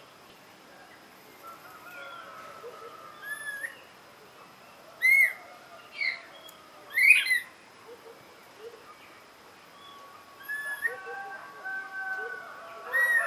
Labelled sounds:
Brown-crested Flycatcher (Myiarchus tyrannulus)
- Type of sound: song